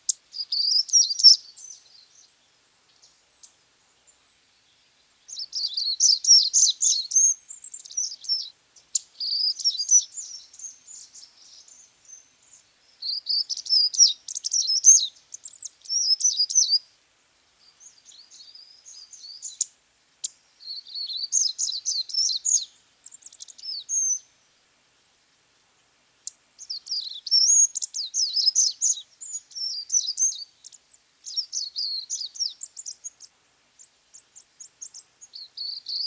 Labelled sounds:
Townsend's Warbler (Setophaga townsendi)
- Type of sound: call